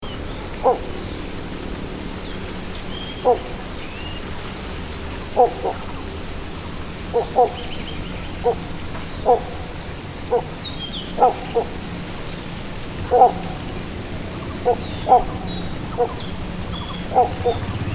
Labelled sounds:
Great Hornbill (Buceros bicornis)
- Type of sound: call
- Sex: female, male
- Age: adult
- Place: Near Kaladhungi, Nainital, Uttarakhand, India
- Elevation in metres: 510
- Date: 2020-06-21 14:00